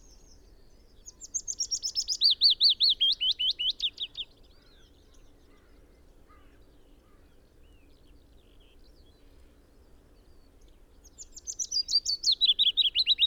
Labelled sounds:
Willow Warbler (Phylloscopus trochilus)
- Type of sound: song